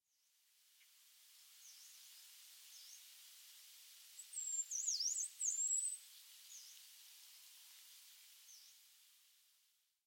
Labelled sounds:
Yellow-browed Warbler (Phylloscopus inornatus)
- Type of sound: song
- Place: near Tang hai, Hebei, China
- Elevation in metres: 0
- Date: 2013-05-06 10:00
- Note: Single song phrase from a migrant, Background YBW calls